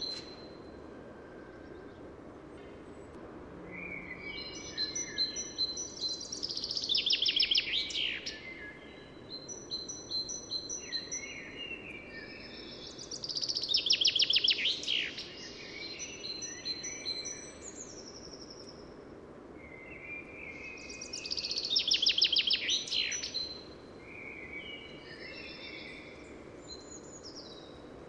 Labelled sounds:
Common Chaffinch (Fringilla coelebs)
- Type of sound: song